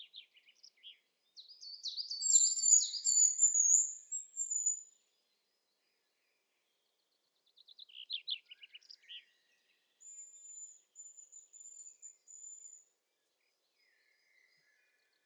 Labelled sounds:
Hazel Grouse (Tetrastes bonasia)
- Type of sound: song